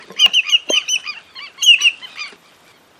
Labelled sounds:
Lesser Yellowlegs (Tringa flavipes)
- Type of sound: flight call
- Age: adult
- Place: Santa Rita do Novo Destino, Goiás, Chácara Jayrson, Brazil
- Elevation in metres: 500
- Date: 2021-09-09 8:46